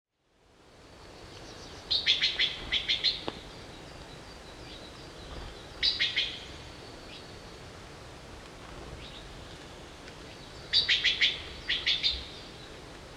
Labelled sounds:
Yellow-billed Blue Magpie (Urocissa flavirostris)
- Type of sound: call
- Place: near Mangengoth, Helambu region, Nepal
- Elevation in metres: 3300
- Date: 2023-03-08 08:00